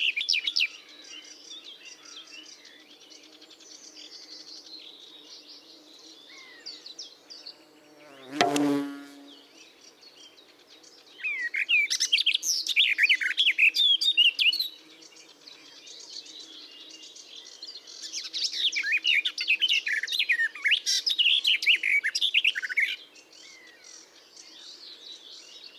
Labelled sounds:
Garden Warbler (Sylvia borin)
- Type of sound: song